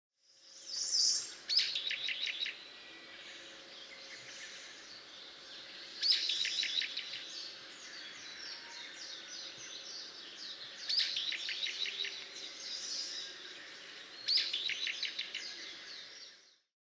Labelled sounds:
Brown-eared Bulbul (Hypsipetes amaurotis)
- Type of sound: song
- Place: Tairo-Ike, Miyakejima, Japan
- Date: 2015-05-21 16:00